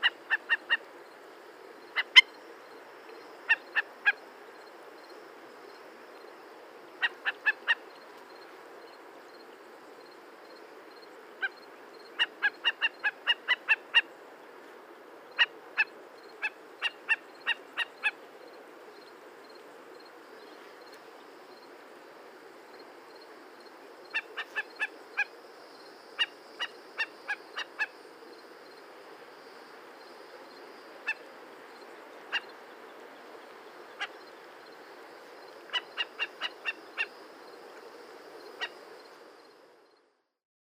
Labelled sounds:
Black-necked Stilt (Himantopus mexicanus)
- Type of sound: alarm call